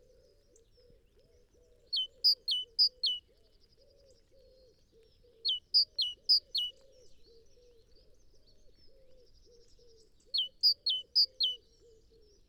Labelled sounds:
Great Tit (Parus major)
- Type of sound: song